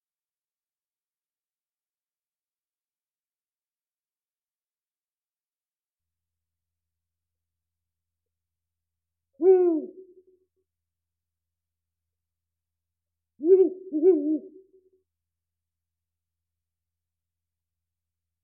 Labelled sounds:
Ural Owl (Strix uralensis)
- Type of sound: call